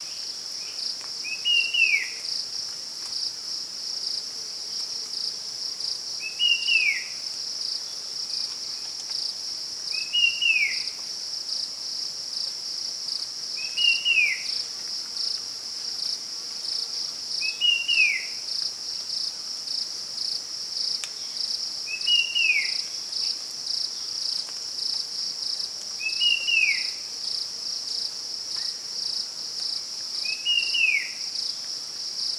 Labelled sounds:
Brown-capped Babbler (Pellorneum fuscocapillus)
- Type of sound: song
- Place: Kalawana, Ratnapura, Sabaragamuwa Province, Sri Lanka
- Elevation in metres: 300
- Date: 2015-01-26 08:00